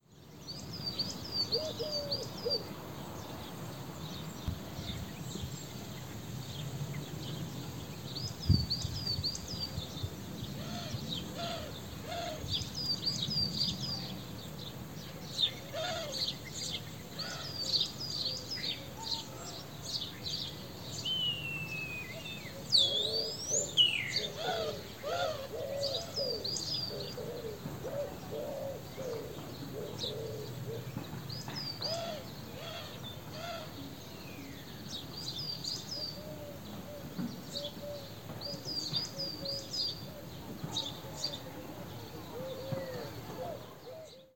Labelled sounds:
Coal Tit (Periparus ater)
- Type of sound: song
- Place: Soto del Real, Spain
- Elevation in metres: 950
- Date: 2020-02-11 16:51
- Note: Grabado en urbanización de baja densidad de población con abundante arbolado